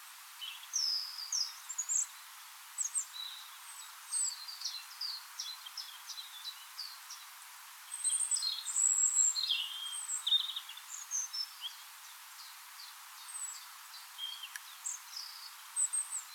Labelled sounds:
European Robin (Erithacus rubecula)
- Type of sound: song